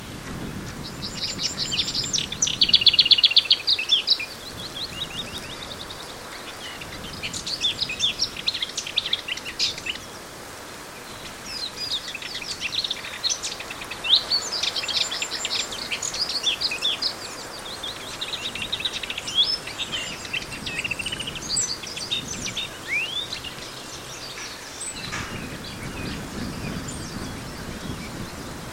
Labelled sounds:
Lesser Whitethroat (Curruca curruca)
- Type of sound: song, subsong
- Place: Mörkö, Södermanlands län, Sweden
- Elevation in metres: 10
- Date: 2018-05-12 07:00